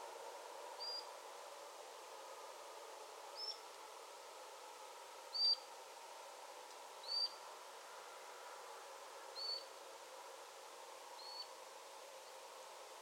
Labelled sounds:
Common Sandpiper (Actitis hypoleucos)
- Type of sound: nocturnal flight call
- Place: Hov, Uppsala, Uppsala län, Sweden
- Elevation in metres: 30
- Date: 2022-05-18 23:16